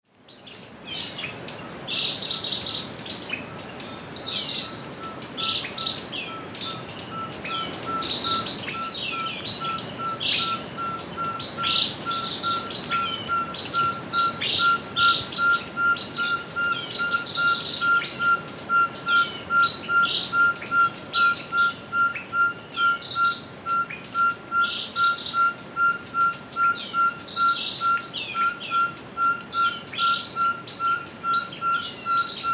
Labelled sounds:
Cloud-forest Pygmy Owl (Glaucidium nubicola)
- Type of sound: song
- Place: Pichincha: ridge between Río Mindo and Río Nambillo, 3 km SE Mindo, Ecuador
- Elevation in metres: 1600
- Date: 1995-12-04 8:15